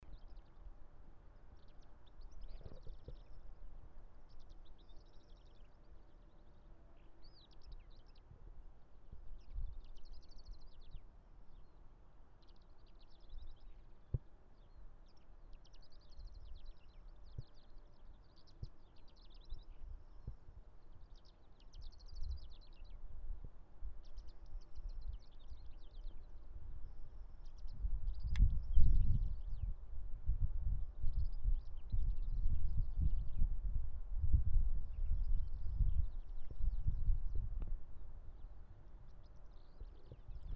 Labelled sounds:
Greater Short-toed Lark (Calandrella brachydactyla)
- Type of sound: song
- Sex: male
- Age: adult
- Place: Arrondissement de Perpignan (near Salses-le-Château), Pyrénées-Orientales, Occitanie, France
- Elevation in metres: 50
- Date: 2023-04-28 08:43